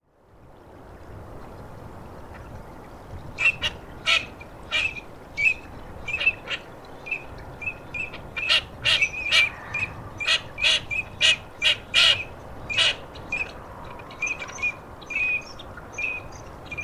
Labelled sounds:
Eurasian Teal (Anas crecca)
- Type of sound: call
- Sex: female, male
- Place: La Faute-sur-Mer, Vendée, Pays de la Loire, France
- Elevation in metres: 0
- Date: 2022-01-01 10:30